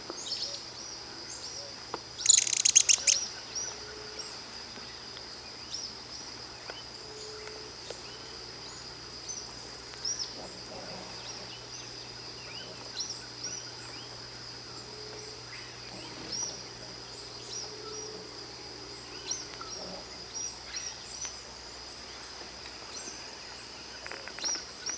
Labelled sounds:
Minas Gerais Tyrannulet (Phylloscartes roquettei)
- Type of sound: song